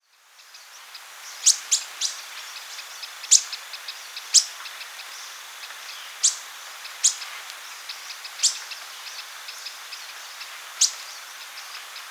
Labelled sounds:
Mrs. Gould's Sunbird (Aethopyga gouldiae)
- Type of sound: call
- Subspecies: dabryii
- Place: Chiang Rai HRDI, Huai Chomphu, Mueang Chiang Rai District, Chiang Rai, Thailand
- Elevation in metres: 1400
- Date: 2023-12-23 15:51